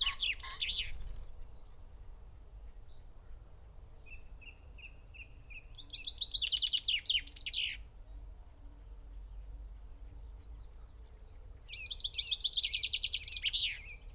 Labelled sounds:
Common Chaffinch (Fringilla coelebs)
- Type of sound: song